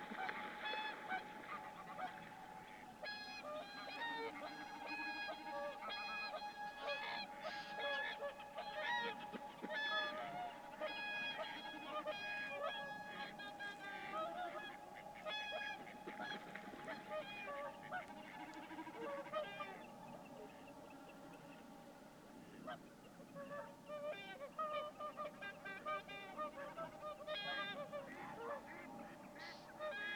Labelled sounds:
Whooper Swan (Cygnus cygnus)
- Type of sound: call